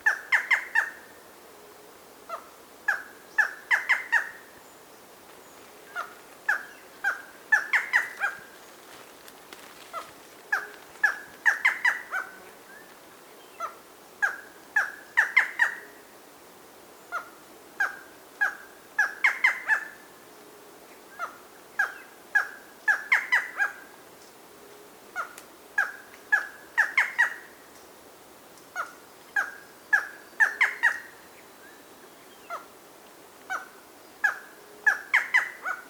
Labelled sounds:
Barred Forest Falcon (Micrastur ruficollis)
- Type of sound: song